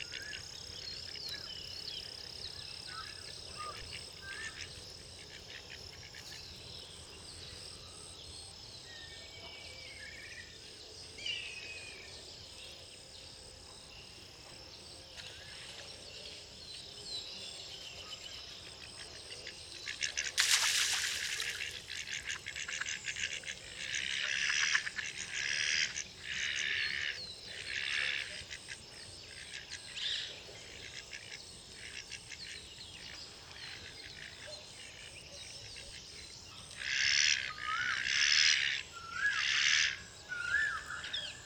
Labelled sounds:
Indian Spot-billed Duck (Anas poecilorhyncha)
- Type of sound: call